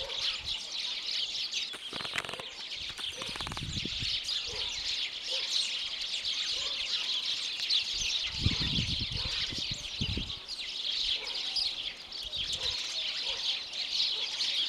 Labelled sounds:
House Sparrow (Passer domesticus)